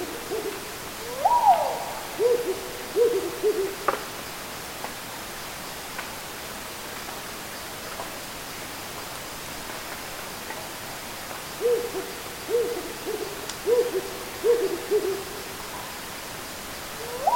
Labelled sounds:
African Wood Owl (Strix woodfordii)
- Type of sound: call